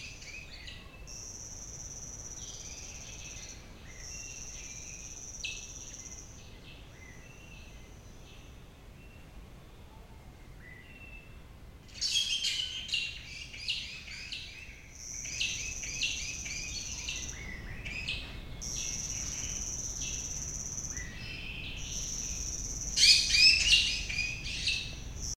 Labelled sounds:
Tooth-billed Bowerbird (Scenopoeetes dentirostris)
- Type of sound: song